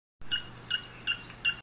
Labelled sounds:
Paint-billed Crake (Neocrex erythrops)
- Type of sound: call, song
- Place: Leticia, Leticia, Amazonas, Colombia
- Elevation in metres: 80
- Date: 2018-06-29 09:00
- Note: We watched her while we performed bird monitoring at Alfredo Vásquez Cobo airport